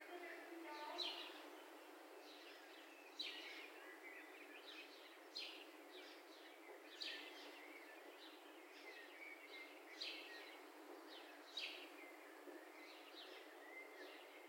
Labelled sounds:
House Sparrow (Passer domesticus)
- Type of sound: call, song
- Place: Bobingen / Schwettinger -in Bayern, Germany
- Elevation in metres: 516
- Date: 2021-05-16